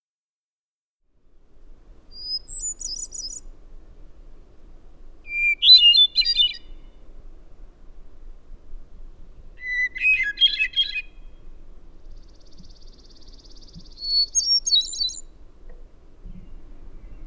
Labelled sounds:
Hermit Thrush (Catharus guttatus)
- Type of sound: song
- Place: Fraser-Fort George C (near Prince George), Fraser-Fort George, British Columbia, Canada
- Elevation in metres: 850
- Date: 2018-05-21 17:00